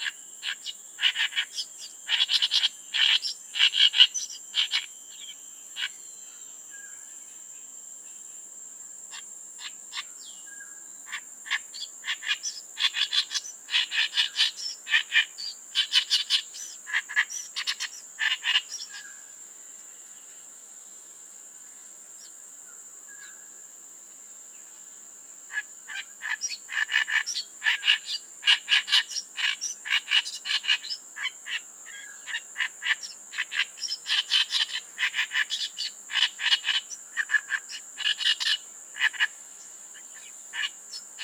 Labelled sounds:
Oriental Reed Warbler (Acrocephalus orientalis)
- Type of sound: subsong